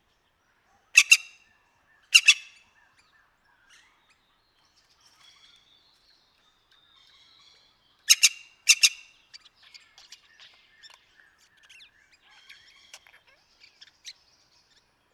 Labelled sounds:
White-tailed Jay (Cyanocorax mystacalis)